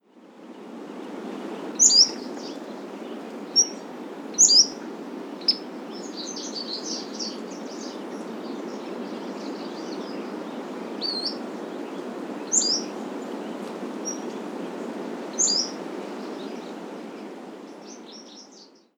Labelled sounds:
Pacific-slope Flycatcher (Empidonax difficilis)
- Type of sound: song
- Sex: male
- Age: adult
- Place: Coon Creek Trail, Montana de Oro State Park, California, United States
- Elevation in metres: 50
- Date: 2021-05-02 10:30